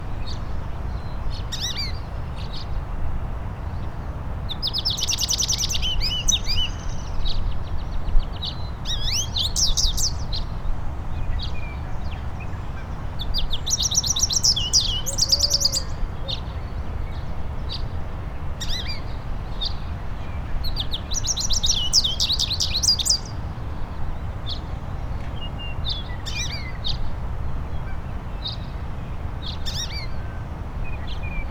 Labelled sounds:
American Goldfinch (Spinus tristis)
- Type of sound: song
- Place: Environmental Learning Center, Fort Collins, Larimer Cty., Colorado, United States
- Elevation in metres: 1488
- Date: 2012-04-10